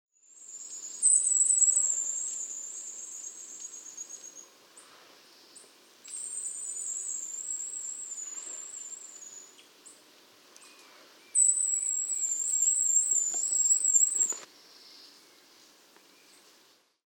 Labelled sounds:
Green-backed Firecrown (Sephanoides sephaniodes)